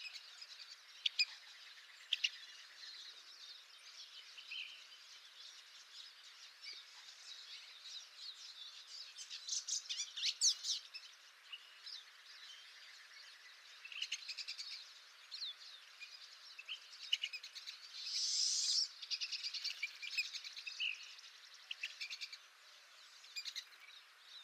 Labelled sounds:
Pine Siskin (Spinus pinus)